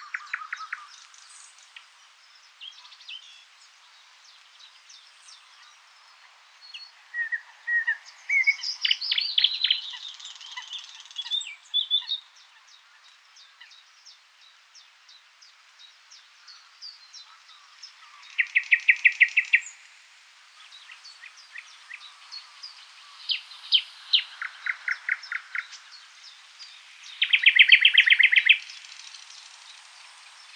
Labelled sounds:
Thrush Nightingale (Luscinia luscinia)
- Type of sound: song